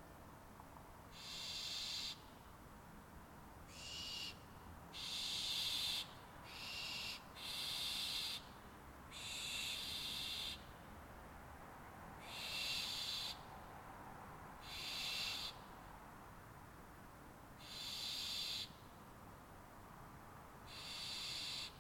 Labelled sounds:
Western Barn Owl (Tyto alba)